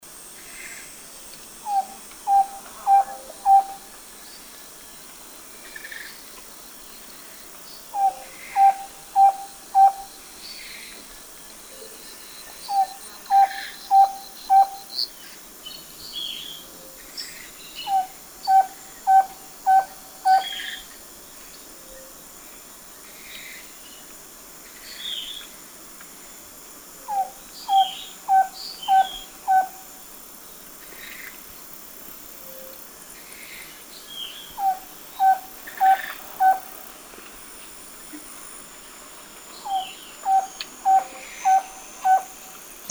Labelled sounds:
White-lored Antpitta (Hylopezus fulviventris)
- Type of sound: song
- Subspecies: fulviventris
- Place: El Para, east of Archidona, Napo, Ecuador
- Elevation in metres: 750
- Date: 2011-01-14 12:10